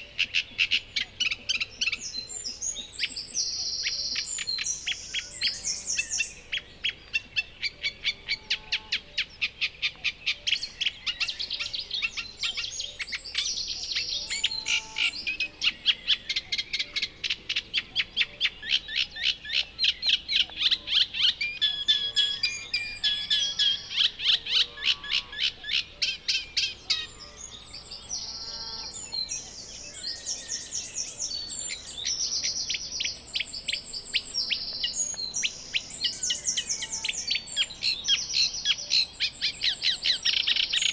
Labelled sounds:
Eurasian Reed Warbler (Acrocephalus scirpaceus)
- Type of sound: song